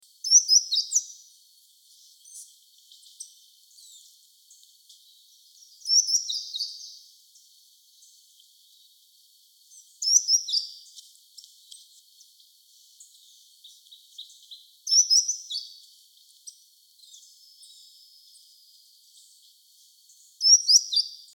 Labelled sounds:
White-winged Tanager (Piranga leucoptera)
- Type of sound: song
- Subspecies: venezuelae
- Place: La Escalera, Sierra de Lema, Bolívar, Venezuela
- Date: 2007-01-01 11:00